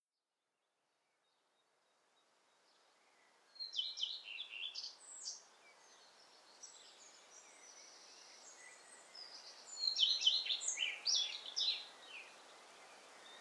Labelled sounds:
Common Redstart (Phoenicurus phoenicurus)
- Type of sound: song
- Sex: male
- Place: Oosterend Terschelling, Terschelling, Friesland, Netherlands
- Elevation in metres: 0
- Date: 2017-05-13 05:31